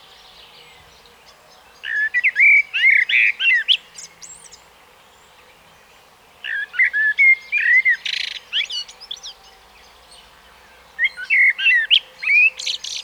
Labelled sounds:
Common Blackbird (Turdus merula)
- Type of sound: song